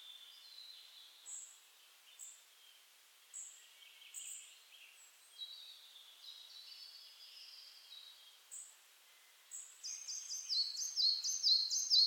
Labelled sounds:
Red-breasted Flycatcher (Ficedula parva)
- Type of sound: song